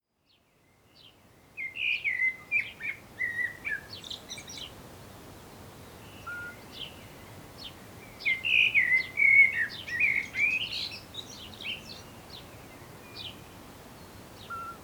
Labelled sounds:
Common Blackbird (Turdus merula)
- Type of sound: song
- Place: Salinas da Ribeira do Almargem, Tavira, Faro, Portugal
- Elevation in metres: 0
- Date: 2020-05-09 08:46